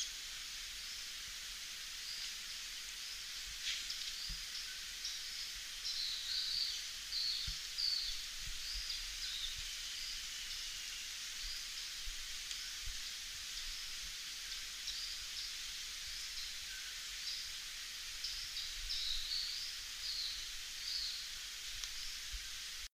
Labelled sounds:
Grey-rumped Swift (Chaetura cinereiventris)
- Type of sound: song